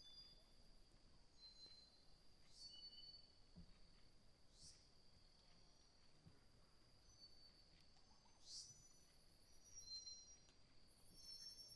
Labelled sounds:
Andean Solitaire (Myadestes ralloides)
- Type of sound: song